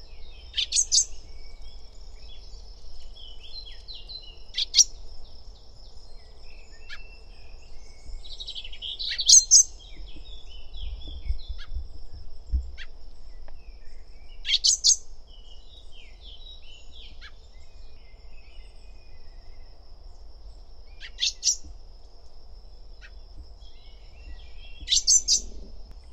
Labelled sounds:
Common Blackbird (Turdus merula)